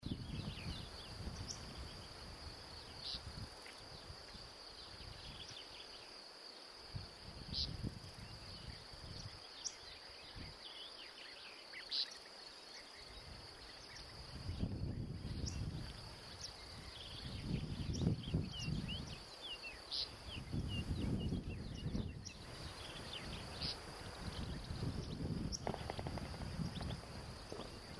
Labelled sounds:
Corn Bunting (Emberiza calandra)
- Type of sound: call
- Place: Sierra de Béjar (near Valverde de Valdelacasa), Salamanca, Castilla y León, Spain
- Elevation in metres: 750
- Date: 2021-05-26 10:30
- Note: Es una zona agrícola, dedicada fundamentalmente a la ganadería, con campos sin cultivar